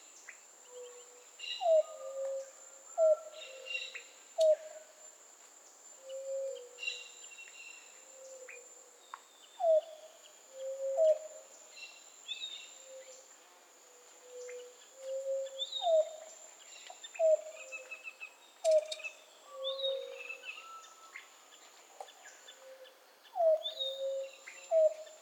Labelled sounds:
Amazonian Antpitta (Hylopezus berlepschi)
- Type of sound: song